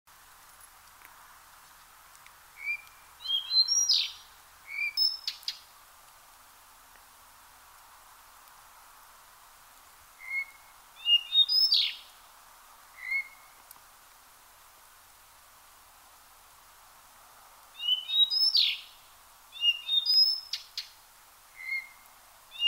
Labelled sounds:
Blyth's Reed Warbler (Acrocephalus dumetorum)
- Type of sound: imitation, song
- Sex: male
- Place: Vändra, Põhja-Pärnumaa Rural Municipality, Pärnu maakond, Estonia
- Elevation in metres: 40
- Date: 2022-06-06 23:00
- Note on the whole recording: Sorry, had to upload lower bitrate Mp3 because original file was 140mb. Totally forgot to upload my 2022 BRW collection. Fixing it now This is Piksi, who sang in an area between houses what has a bit grassy area with tall grass and bushes. So many BRW like to sing there. Cleaned audio from self made noise and sometimes shortened pauses. Used Tascam DR-05x to record this with barabol what has Videomic Me mic attached to my Tascam